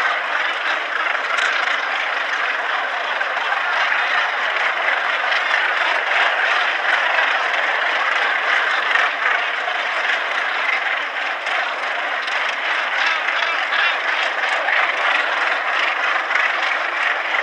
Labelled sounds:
Northern Gannet (Morus bassanus)
- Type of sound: call